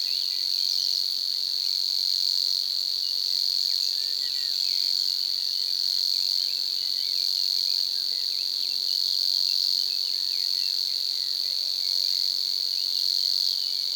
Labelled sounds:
Savi's Warbler (Locustella luscinioides)